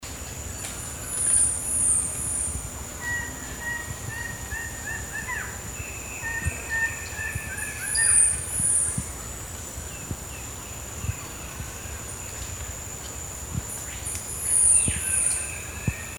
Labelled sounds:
Pectoral Sparrow (Arremon taciturnus)
- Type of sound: song
- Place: Estrada do Neri, Parque Nacional do Viruá, Caracaraí, Roraima, Brazil
- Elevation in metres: 70
- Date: 2010-12-10 07:00